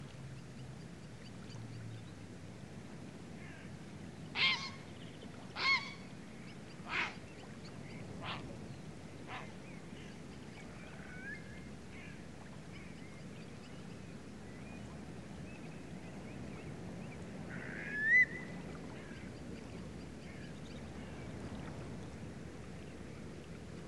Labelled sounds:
Grey Heron (Ardea cinerea)
- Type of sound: nocturnal flight call
- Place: Ballyvoge, Cork, County Cork, Ireland
- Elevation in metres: 50
- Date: 2022-05-03 02:00